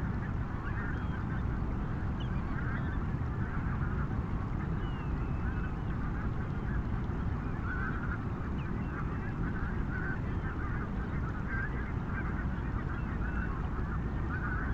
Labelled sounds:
Pink-footed Goose (Anser brachyrhynchus)